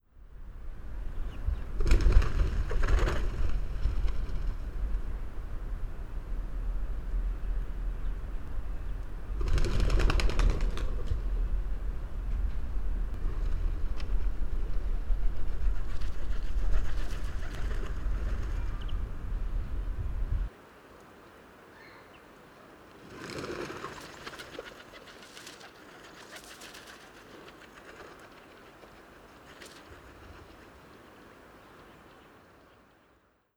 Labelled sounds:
Rock Dove (Columba livia)
- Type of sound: wingflaps
- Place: Tartu, Tartu City, Tartu maakond, Estonia
- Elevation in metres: 70
- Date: 2020-12-29 12:00